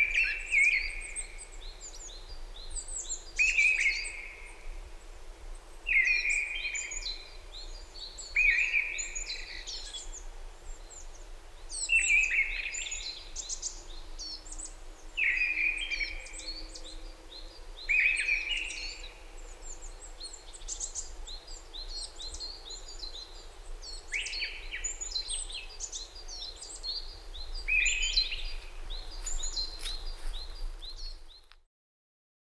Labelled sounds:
Mistle Thrush (Turdus viscivorus)
- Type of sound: song